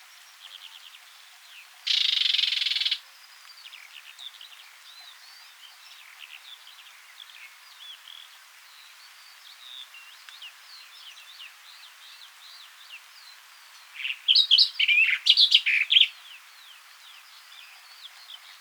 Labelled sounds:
Barred Warbler (Curruca nisoria)